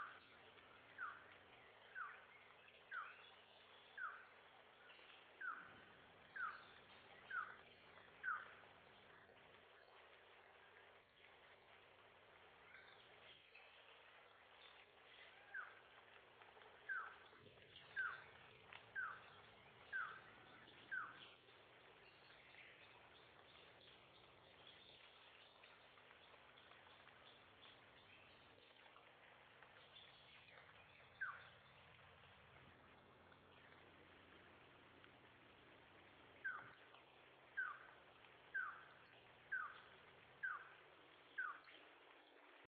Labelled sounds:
Malabar Trogon (Harpactes fasciatus)
- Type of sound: call